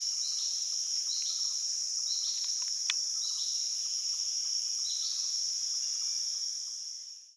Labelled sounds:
Violet Cuckoo (Chrysococcyx xanthorhynchus)
- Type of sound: call
- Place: Seribu Riam, Murung Raya, Central Kalimantan, Indonesia
- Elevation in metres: 1100
- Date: 2014-02-16 06:30